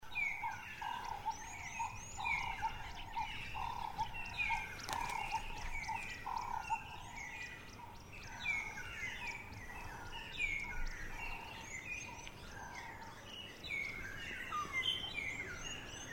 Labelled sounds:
Magpie Shrike (Urolestes melanoleucus)
- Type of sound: song
- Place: Hwange, Matabeleland North Province, Zimbabwe
- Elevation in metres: 1000
- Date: 2016-12-15 06:00
- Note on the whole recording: Several birds singing from the Acacia erioloba trees in the Somalisa Camp grounds